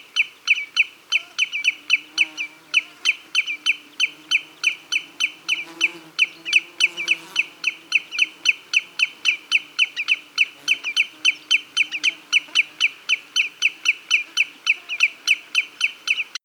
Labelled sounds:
Common Greenshank (Tringa nebularia)
- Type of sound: call